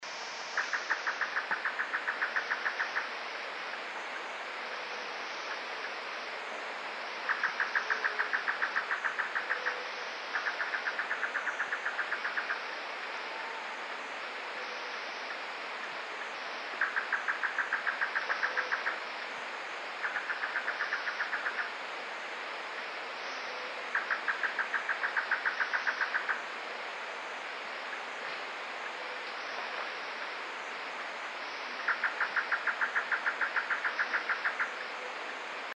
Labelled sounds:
Great Antshrike (Taraba major)
- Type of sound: call
- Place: Rio Curiaú, Macapá, Amapá, Brazil
- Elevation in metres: 15
- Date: 1996-11-19 10:00
- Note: DCB 126-5